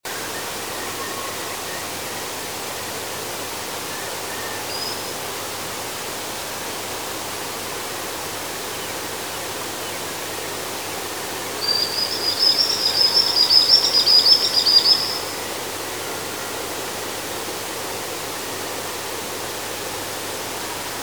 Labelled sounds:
Common Sandpiper (Actitis hypoleucos)
- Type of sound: call, flight call, nocturnal flight call, song
- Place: Sgeith Chùrr, Highland, Scotland, United Kingdom
- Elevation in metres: 220
- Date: 2020-04-30 04:17